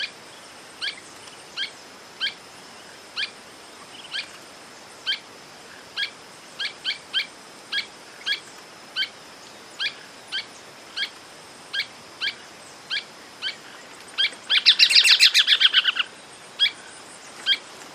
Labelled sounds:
Rusty-backed Spinetail (Cranioleuca vulpina)